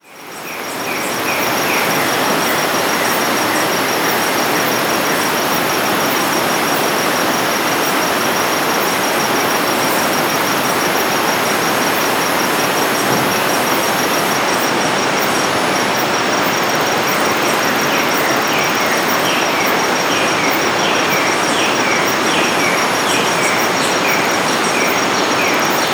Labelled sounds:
Fiery-throated Fruiteater (Pipreola chlorolepidota)
- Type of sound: song
- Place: Reserva El Fin del Mundo, Mocoa, Putumayo, Colombia
- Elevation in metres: 800
- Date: 2015-10-23 07:00
- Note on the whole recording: One single individual was heard, bird not see. The record was obtain inside of Reserva Fin del Mundo, Mocoa, Putumayo, Colombia